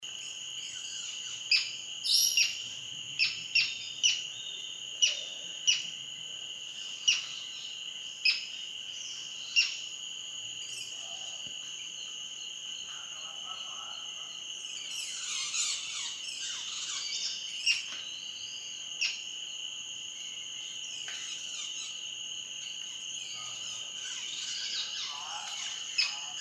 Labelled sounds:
Blue-necked Jacamar (Galbula cyanicollis)
- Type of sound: song
- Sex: male
- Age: adult
- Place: Paragominas, State of Pará, Brazil
- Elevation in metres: 80
- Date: 2021-04-08 06:00